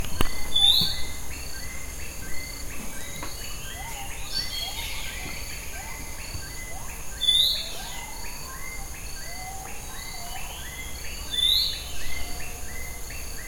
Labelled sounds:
Ferruginous Babbler (Pellorneum bicolor)
- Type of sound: song
- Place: Taman Negara National Park, Malaysia
- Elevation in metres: 220
- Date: 2019-05-31 07:30